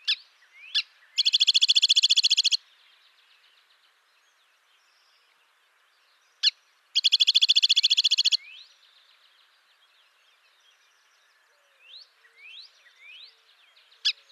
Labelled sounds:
Canyon Towhee (Melozone fusca)
- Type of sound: song